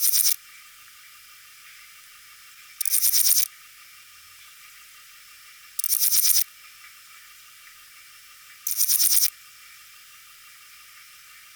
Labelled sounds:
Slim Greek Bush-cricket (Parnassiana tenuis)
- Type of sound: calling song